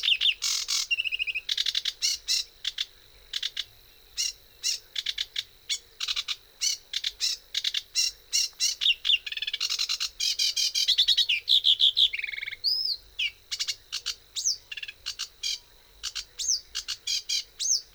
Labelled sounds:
Sedge Warbler (Acrocephalus schoenobaenus)
- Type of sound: song